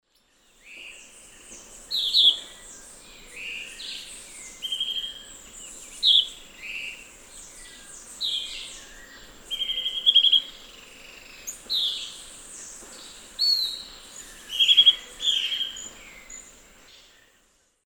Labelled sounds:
Thick-billed Euphonia (Euphonia laniirostris)
- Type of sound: song
- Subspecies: hypoxantha
- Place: Manabí: Río Ayampe, Ecuador
- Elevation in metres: 50